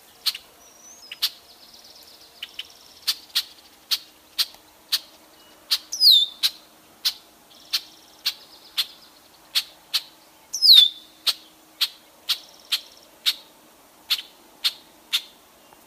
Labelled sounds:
Red-winged Blackbird (Agelaius phoeniceus)
- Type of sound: call